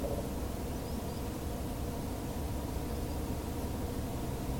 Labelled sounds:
Common Sandpiper (Actitis hypoleucos)
- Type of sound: nocturnal flight call
- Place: Fléron, Liège, Wallonie, Belgium
- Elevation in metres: 200
- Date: 2021-07-30 03:00